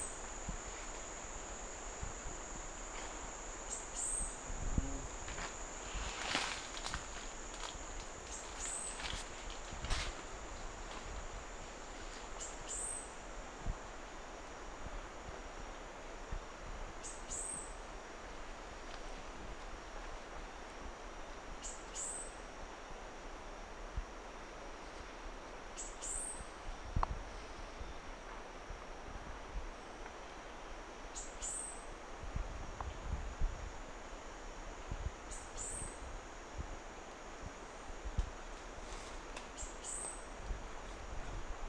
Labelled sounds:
Black-and-gold Tanager (Bangsia melanochlamys)
- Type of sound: song